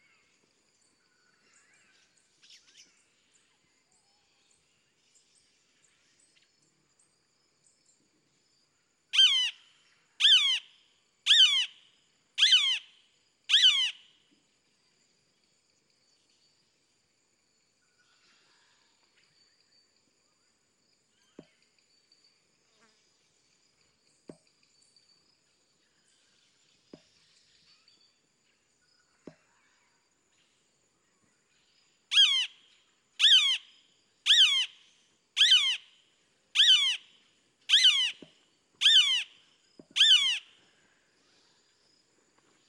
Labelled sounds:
Ridgway's Hawk (Buteo ridgwayi)
- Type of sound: call